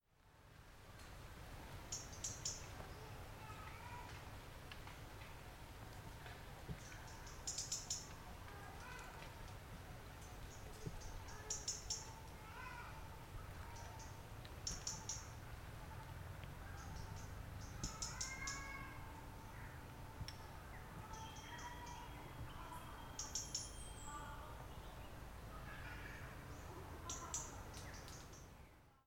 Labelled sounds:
Hainan Blue Flycatcher (Cyornis hainanus)
- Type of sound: call
- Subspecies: hainanus
- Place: Beng Mealea, Cambodia
- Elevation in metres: 90
- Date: 2019-12-17 12:30
- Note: Calls of one bird fairly close and another more distant below canopy of low trees in woodland surrounding temple. Neither bird seen